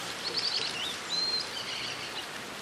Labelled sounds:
Southern Beardless Tyrannulet (Camptostoma obsoletum)
- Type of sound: song
- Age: adult
- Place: Parque Estadual Altamiro de Moura Pacheco, Goianápolis, Goiás, Brazil
- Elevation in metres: 800
- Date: 2022-08-06 7:32